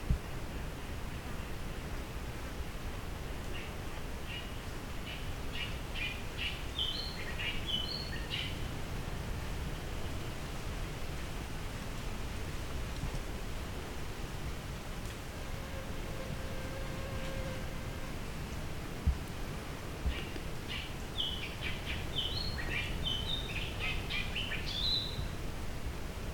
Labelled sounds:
Cook Reed Warbler (Acrocephalus kerearako)
- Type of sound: song